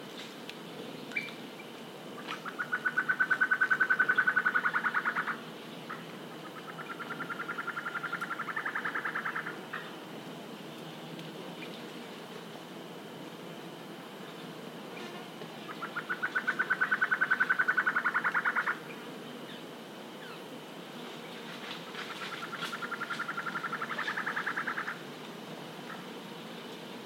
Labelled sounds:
Amazonian Antshrike (Thamnophilus amazonicus)
- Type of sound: duet, song
- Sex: female, male
- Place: San Joaquin (near Puerto Ustarez), Mamore, Departamento del Beni, Bolivia
- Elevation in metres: 140
- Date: 2021-08-14 11:52